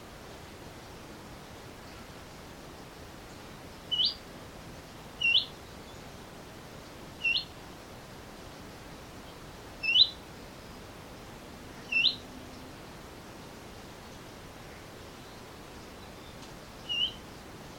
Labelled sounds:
Willow Warbler (Phylloscopus trochilus)
- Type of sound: call
- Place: Wimborne Dorset, United Kingdom
- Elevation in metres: 20
- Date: 2021-09-05 05:30
- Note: Recorded from back garden at early morning chorus